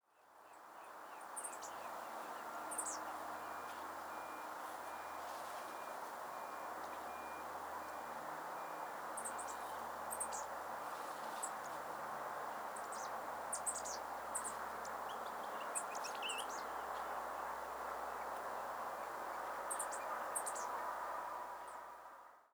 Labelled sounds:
Grassland Yellow Finch (Sicalis luteola)
- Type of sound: call
- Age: adult
- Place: Tranque La Cadellada, Batuco, Región Metropolitana, Chile
- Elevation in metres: 480
- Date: 2023-06-12 08:00
- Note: ZO040001 - Chirihue - Llamadas 2.wav